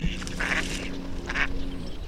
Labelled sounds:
Mexican Duck (Anas diazi)
- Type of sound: call
- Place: San Miguel de Allende, Jardin Botanico, Mexico
- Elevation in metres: 1900
- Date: 2015-11-08 08:00